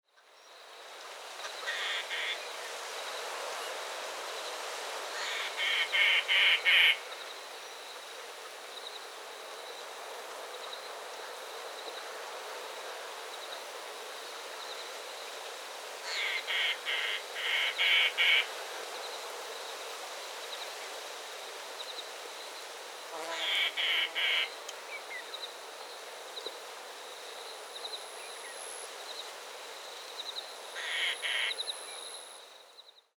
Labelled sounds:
Arrow-marked Babbler (Turdoides jardineii)
- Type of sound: call
- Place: Kasanka National Park, Zambia
- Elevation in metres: 1200
- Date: 2020-04-09